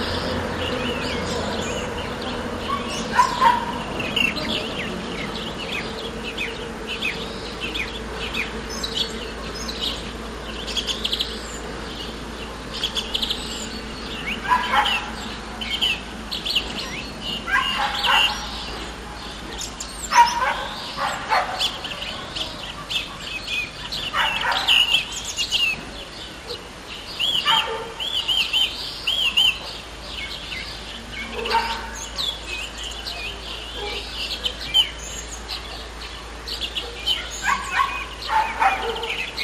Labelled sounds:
Song Thrush (Turdus philomelos)
- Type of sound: song